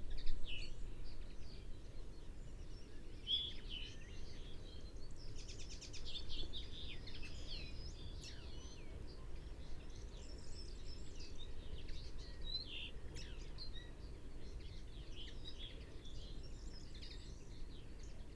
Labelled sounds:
Common Linnet (Linaria cannabina)